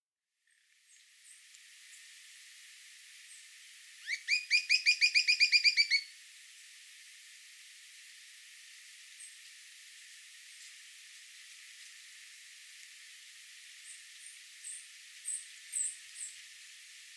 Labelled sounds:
Black-throated Tody-Tyrant (Hemitriccus granadensis)
- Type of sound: song
- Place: Manu road high, Peru
- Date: 2009-07-31 10:00
- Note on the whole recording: ID certainty 100%. (Archiv. tape 547 side A track 91 seq. A)